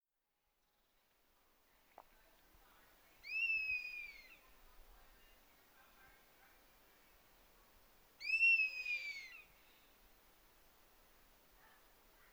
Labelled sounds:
European Honey Buzzard (Pernis apivorus)
- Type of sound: flight call
- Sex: female, male
- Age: adult
- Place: La Vera (near Villanueva de la Vera), Cáceres, Extremadura, Spain
- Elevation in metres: 440
- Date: 2021-08-01 11:00
- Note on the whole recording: Original recording longer, but some backhground noise cut out. No filters used